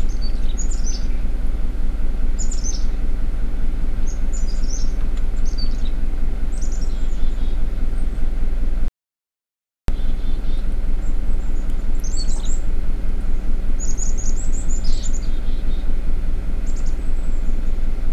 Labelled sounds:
Black-capped Chickadee (Poecile atricapillus)
- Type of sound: call